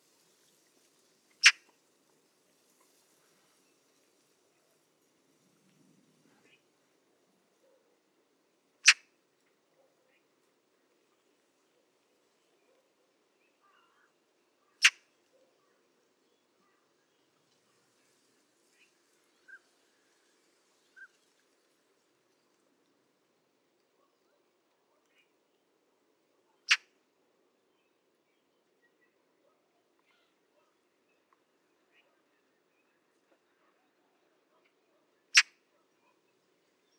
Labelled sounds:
Oriental Magpie (Pica serica)
- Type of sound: call
- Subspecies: serica
- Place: Mai Po NR, New Territories, Hong Kong, China
- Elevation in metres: 10
- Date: 2012-02-19 17:30